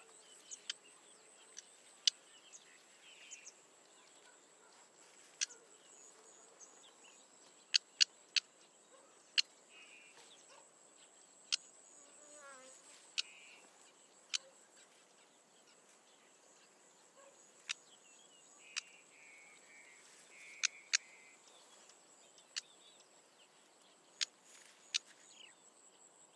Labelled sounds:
Black-browed Reed Warbler (Acrocephalus bistrigiceps)
- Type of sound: call